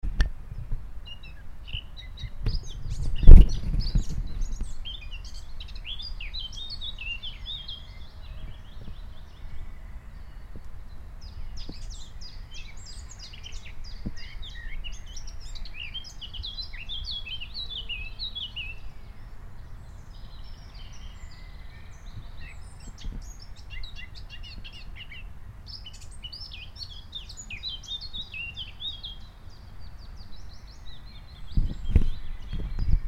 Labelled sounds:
Eurasian Blackcap (Sylvia atricapilla)
- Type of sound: song
- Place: Groningen, Groningen, Groningen, Netherlands
- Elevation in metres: 0
- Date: 2016-04-12 13:30
- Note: I think it is a Sylvia atricapilla but not sure